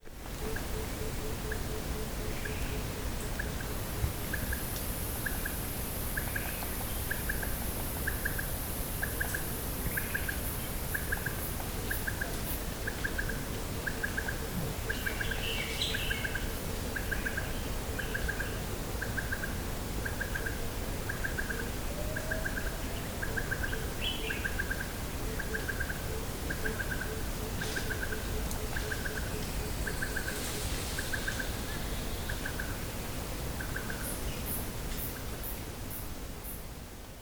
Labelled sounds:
Speckled Tinkerbird (Pogoniulus scolopaceus)
- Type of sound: song
- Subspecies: flavisquamatus
- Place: Mabira Forest Reserve (The Rain Forest Lodge), Buikwe district, Uganda
- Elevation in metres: 1300
- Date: 2013-12-01 16:00